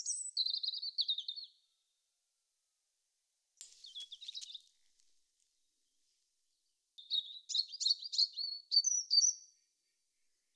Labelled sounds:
European Robin (Erithacus rubecula)
- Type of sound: song